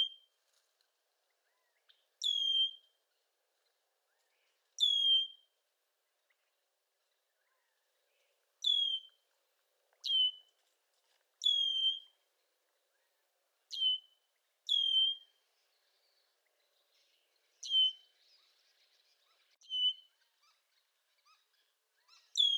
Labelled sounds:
Red-winged Blackbird (Agelaius phoeniceus)
- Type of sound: call